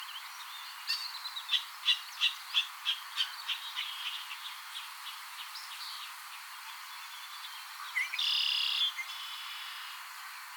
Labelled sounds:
Virginia Rail (Rallus limicola)
- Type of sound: call
- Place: Hawk Rise Sanctuary (near Linden), Union County, New Jersey, United States
- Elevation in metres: 0
- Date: 2022-06-01 07:30